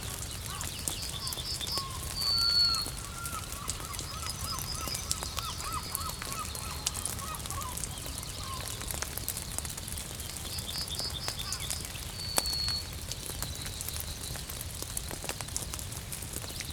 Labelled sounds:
Vega Gull (Larus vegae)
- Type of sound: flight call, nocturnal flight call, song
- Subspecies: mongolicus
- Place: Kabansky District, Buryatiya Republits, Russian Federation
- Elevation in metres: 460
- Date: 2019-06-22 04:00